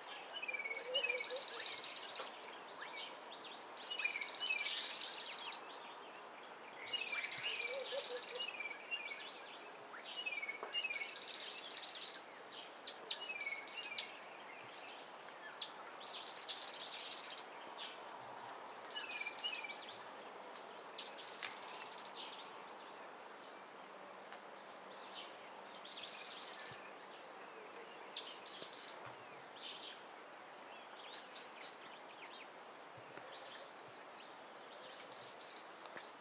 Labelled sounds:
African Firefinch (Lagonosticta rubricata)